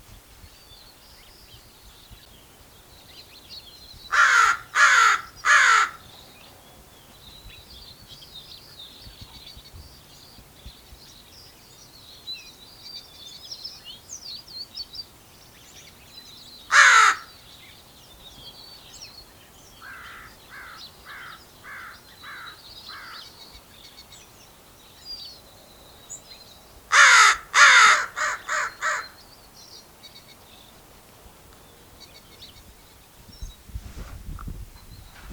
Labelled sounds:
American Crow (Corvus brachyrhynchos)
- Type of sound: call
- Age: adult
- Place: Bishop, Inyo County, California, United States
- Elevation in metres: 1300
- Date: 2021-03-12 06:30
- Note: Audio Technica ATR 6550 Tascam DR-05 Audacity